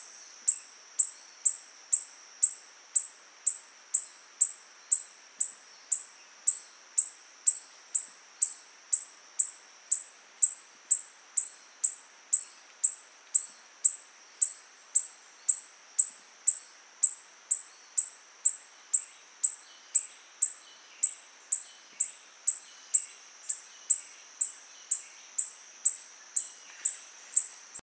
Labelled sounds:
Tawny-bellied Hermit (Phaethornis syrmatophorus)
- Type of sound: lekking